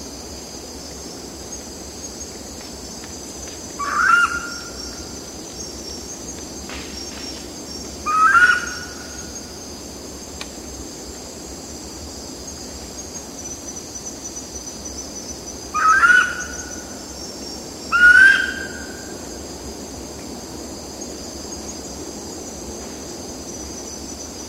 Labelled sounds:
Pacific Koel (Eudynamys orientalis)